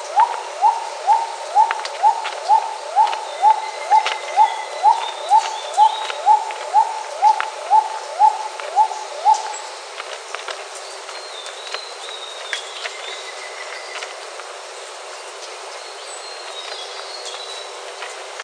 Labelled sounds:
Little Cuckoo-Dove (Macropygia ruficeps)
- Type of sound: song